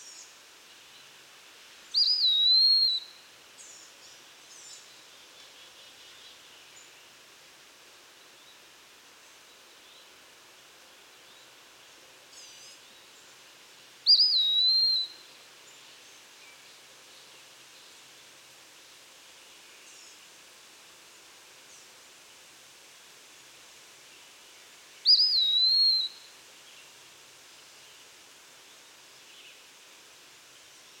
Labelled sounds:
Eastern Wood Pewee (Contopus virens)
- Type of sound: song